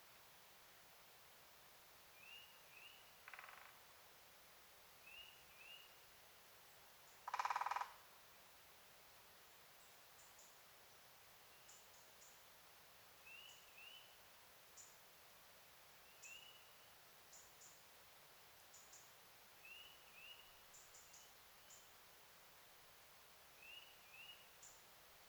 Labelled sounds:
Great Spotted Woodpecker (Dendrocopos major)